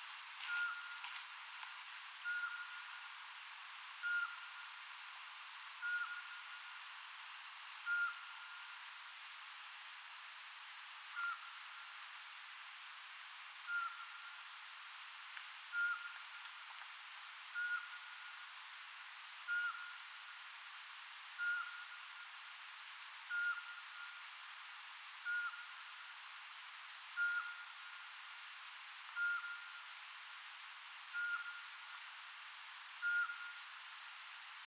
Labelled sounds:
Eurasian Pygmy Owl (Glaucidium passerinum)
- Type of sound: song